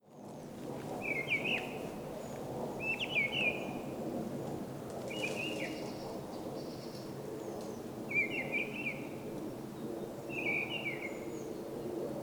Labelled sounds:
Mistle Thrush (Turdus viscivorus)
- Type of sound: song
- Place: Naturpark Stromberg-Heuchelberg, Baden-Württemberg, Germany
- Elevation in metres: 340
- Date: 2017-02-04 10:30
- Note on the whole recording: Moves to another perch at the end of the recording. Deciduous forest